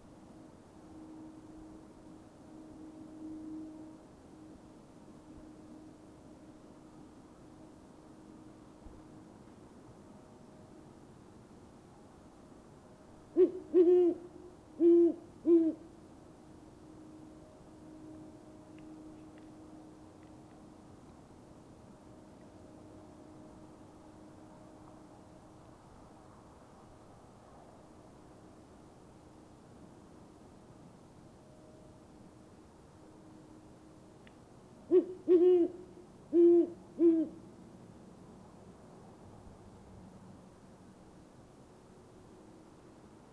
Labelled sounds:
Great Horned Owl (Bubo virginianus)
- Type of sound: song